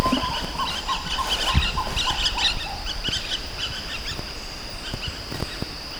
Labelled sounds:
Rose-fronted Parakeet (Pyrrhura roseifrons)
- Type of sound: flight call
- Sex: female, male
- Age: adult
- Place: Plataforma, San Martin, Peru
- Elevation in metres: 1600
- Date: 2022-11-10 07:00